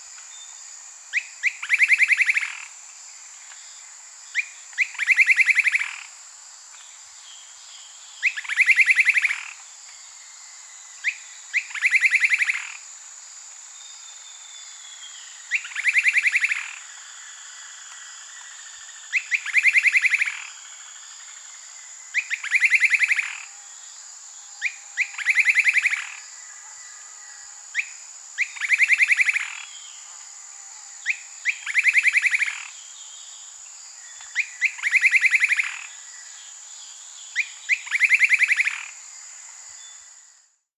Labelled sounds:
Brown-rumped Foliage-gleaner (Automolus melanopezus)
- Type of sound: ID certainty 100%. (Archiv. tape 543 side A track 124 seq. A)